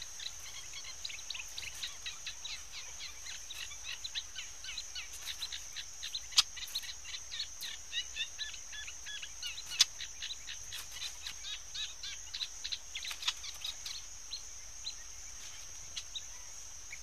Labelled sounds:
Eurasian Reed Warbler (Acrocephalus scirpaceus)